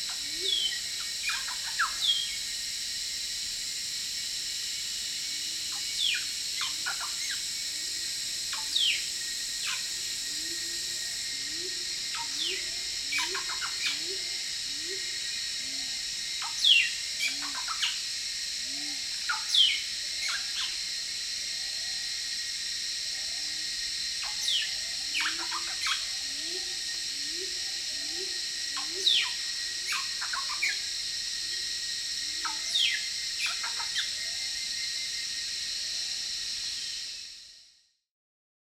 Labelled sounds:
Tooth-billed Bowerbird (Scenopoeetes dentirostris)
- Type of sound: imitation, song
- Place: Tully Falls National Park, Queensland, Australia
- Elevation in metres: 900
- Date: 2020-01-19 09:00
- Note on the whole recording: Mimicry of Eastern Whipbird (Psophodes olivaceus)